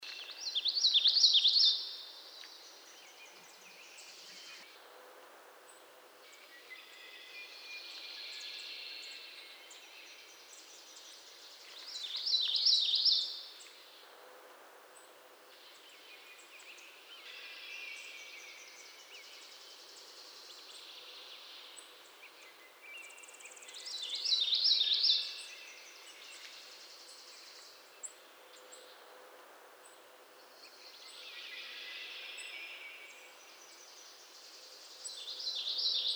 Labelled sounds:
Common Yellowthroat (Geothlypis trichas)
- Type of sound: song
- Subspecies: campicola
- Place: Maxwell Lake, Hinton, Alberta, Canada
- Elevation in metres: 1100
- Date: 2014-06-13 07:12
- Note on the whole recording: Individual No 1 recorded here today